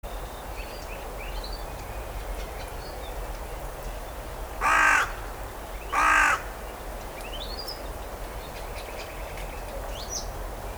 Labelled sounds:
Carrion Crow (Corvus corone)
- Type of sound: call
- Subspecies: orientalis
- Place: Temirlan, Ordabasy District, South Kazakhstan, Kazakhstan
- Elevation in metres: 280
- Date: 2014-05-14 18:30